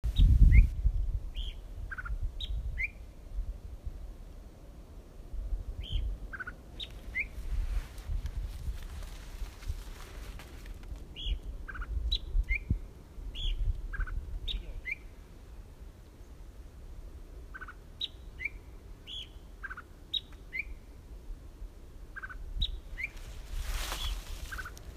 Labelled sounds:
White-bellied Whipbird (Psophodes leucogaster)
- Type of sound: song
- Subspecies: leucogaster
- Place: Inneston, Yorke Peninsula Council, South Australia, Australia
- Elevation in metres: 10
- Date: 2017-05-26 10:30
- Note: A single bird seen and photographed, then song was recorded. Recording has only been trimmed and has not been changed or enhanced in any way